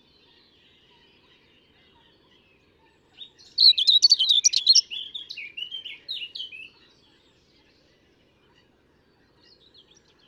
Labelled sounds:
Common Whitethroat (Curruca communis)
- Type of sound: song